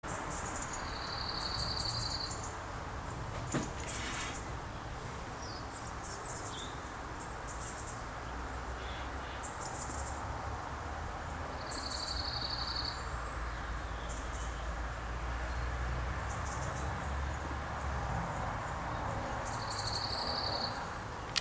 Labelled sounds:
Cirl Bunting (Emberiza cirlus)
- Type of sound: song
- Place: Petriano, Provincia di Pesaro e Urbino, Marche, Italy
- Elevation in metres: 190
- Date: 2016-10-21 13:30
- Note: in a little wood